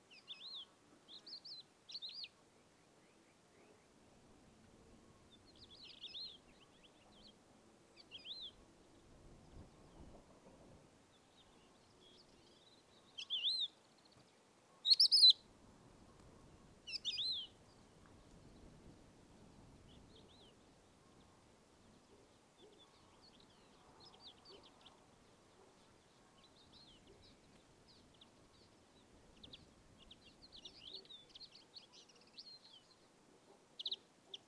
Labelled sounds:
Thekla's Lark (Galerida theklae)